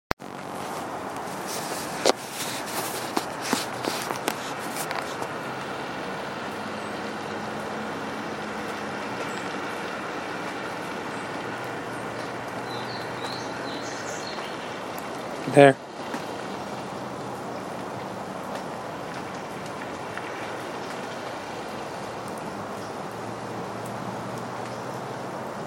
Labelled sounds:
Red Fox Sparrow (Passerella iliaca)
- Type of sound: song
- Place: Washington (near Everson), Whatcom County, Washington, United States
- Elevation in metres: 30
- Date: 2018-01-05 16:00